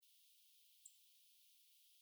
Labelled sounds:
Song Thrush (Turdus philomelos)
- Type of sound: nocturnal flight call
- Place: Poznań, Poznań, wielkopolskie, Poland
- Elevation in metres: 80
- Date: 2020-04-22 02:30